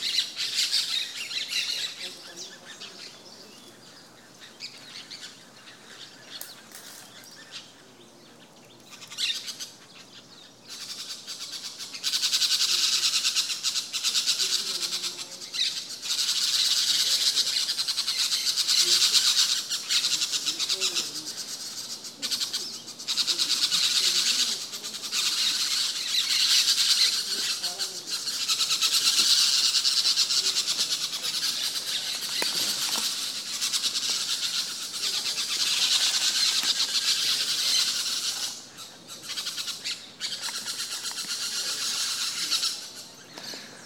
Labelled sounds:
Orange-chinned Parakeet (Brotogeris jugularis)